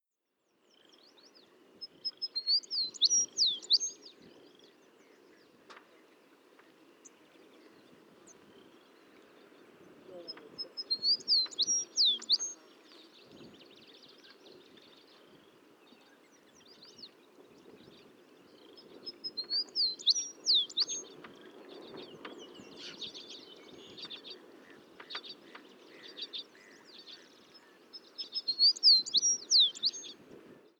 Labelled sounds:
American Tree Sparrow (Spizelloides arborea)
- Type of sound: song
- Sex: male
- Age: adult
- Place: Landing Lake, Churchill, MB, Canada
- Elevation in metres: 10
- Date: 2010-06-06
- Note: Adult singing on breeding grounds in tundra-taiga (interface) habitat